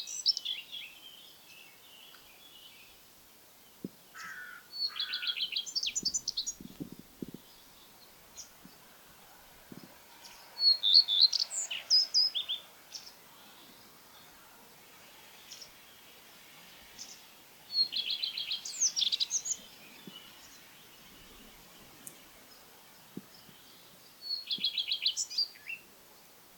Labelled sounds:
Common Redstart (Phoenicurus phoenicurus)
- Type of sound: song